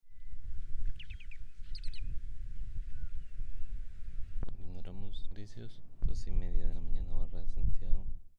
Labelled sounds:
Short-billed Dowitcher (Limnodromus griseus)
- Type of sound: flight call
- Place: Barra de Santiago, Jujutla, Ahuachapan, El Salvador
- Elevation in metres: 10
- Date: 2017-04-03 12:30